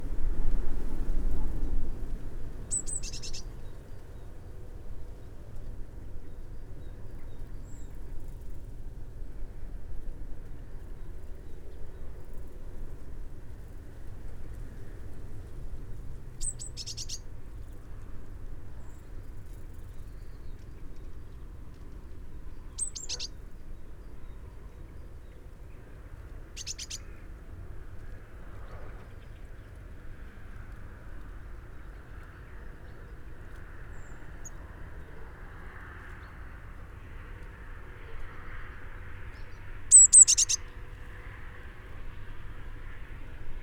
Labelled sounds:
Eurasian Blue Tit (Cyanistes caeruleus)
- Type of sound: call
- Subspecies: obscurus
- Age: adult
- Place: Ryedale District, (near Helperthorpe), North Yorkshire, England, United Kingdom
- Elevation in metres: 80
- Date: 2020-02-06 08:56